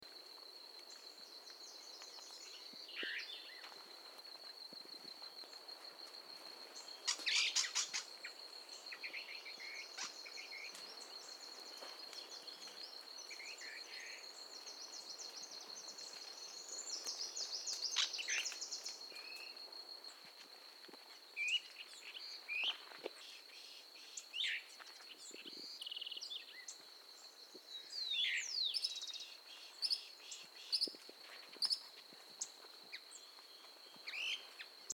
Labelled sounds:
Highland Elaenia (Elaenia obscura)
- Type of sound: call
- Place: Oxapampa, Pasco Region, Peru
- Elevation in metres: 2100
- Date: 2013-09-24 10:01
- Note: ID by Dan Lane